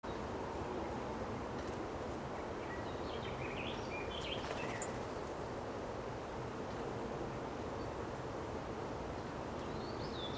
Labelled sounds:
Song Thrush (Turdus philomelos)
- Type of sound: flight call
- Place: Botanicheskiy sad (near Cheboksary), Gorod Cheboksary, Chuvashia, Russian Federation
- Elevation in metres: 160
- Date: 2023-06-29 10:00